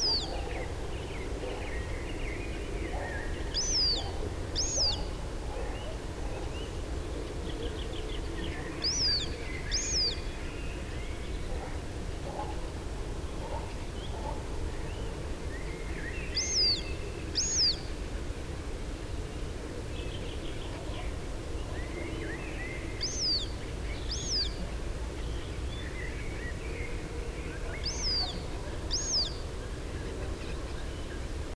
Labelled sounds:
Western Marsh Harrier (Circus aeruginosus)